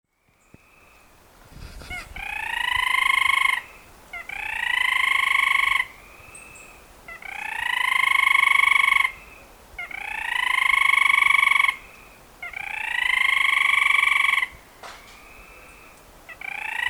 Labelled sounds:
Pale-bellied Tapaculo (Scytalopus griseicollis)
- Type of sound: Alarm call?, song
- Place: BioAndina Reserve, Guasca, Cundinamarca, Colombia
- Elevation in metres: 2900
- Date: 2016-01-10 17:30